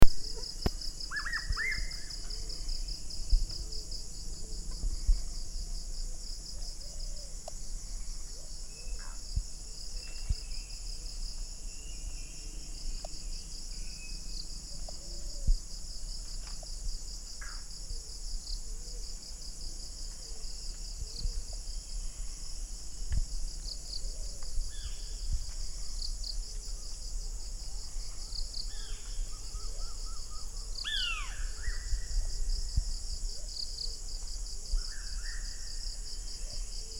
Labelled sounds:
Elegant Pitta (Pitta elegans)
- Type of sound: alarm call, song
- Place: Palau Batudaka, Togian Islands, nr Taningkola, Indonesia
- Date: 2009-10-18
- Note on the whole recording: Subspecies unknown, further info needed whether these birds are present all year round or not